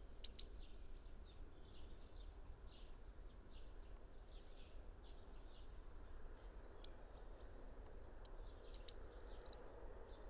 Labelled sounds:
Eurasian Blue Tit (Cyanistes caeruleus)
- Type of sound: call